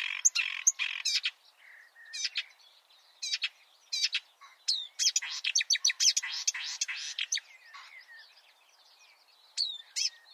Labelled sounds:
Marsh Warbler (Acrocephalus palustris)
- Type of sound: song